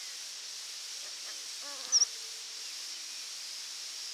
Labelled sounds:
White-headed Marsh Tyrant (Arundinicola leucocephala)
- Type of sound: song
- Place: Rio Araguaia, Parque Estadual do Cantão, Pium, Tocantins, Brazil
- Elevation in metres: 160
- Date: 1999-09-20 8:02